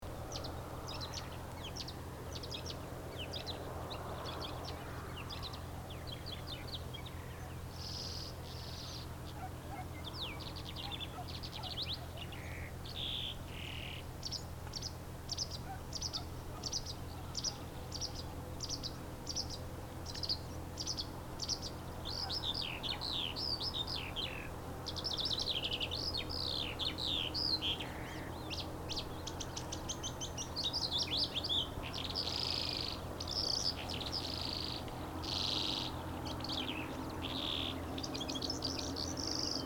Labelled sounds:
Calandra Lark (Melanocorypha calandra)
- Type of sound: song
- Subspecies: calandra
- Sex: male
- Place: Chichaoua, Marrakesh-Tensift-Al Haouz, Morocco
- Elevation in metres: 380
- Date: 2012-11-25 10:30